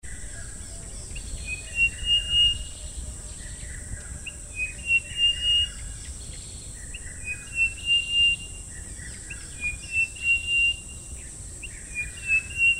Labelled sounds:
Orange-breasted Bushshrike (Chlorophoneus sulfureopectus)
- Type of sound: song
- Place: Santa Ambuleia, Angola
- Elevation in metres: 130
- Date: 2019-11-06 06:30